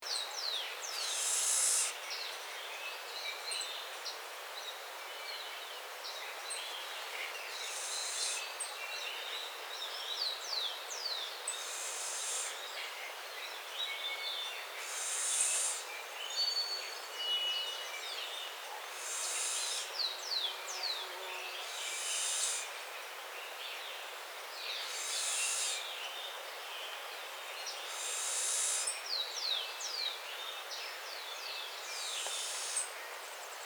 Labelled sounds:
Flame-throated Warbler (Oreothlypis gutturalis)
- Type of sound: song
- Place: Sendero Los Quetzales, Chiriqui Province, Panama
- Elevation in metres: 2300
- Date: 2009-03-23 07:40
- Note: extremely quiet and difficult song to record, for a warbler